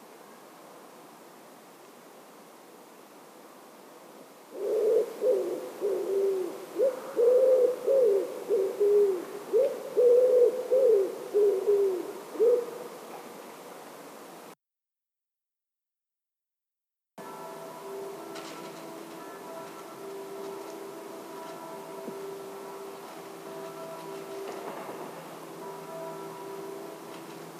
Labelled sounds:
Common Wood Pigeon (Columba palumbus)
- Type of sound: song